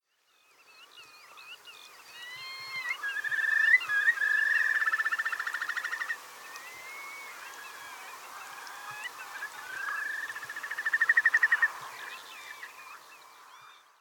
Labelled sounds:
Eurasian Whimbrel (Numenius phaeopus)
- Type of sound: call
- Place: Arrondissement des Sables-d'Olonne (near Beauvoir-sur-Mer), Vendée, Pays de la Loire, France
- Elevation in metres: 0
- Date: 2021-04-20 18:03